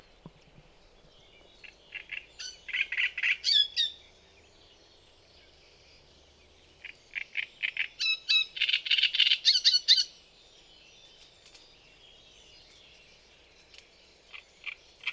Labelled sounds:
Great Reed Warbler (Acrocephalus arundinaceus)
- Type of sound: song
- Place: Hersfeld-Rotenburg (near Wildeck), Kassel, Hessen, Germany
- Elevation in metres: 220
- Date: 2022-06-02 09:30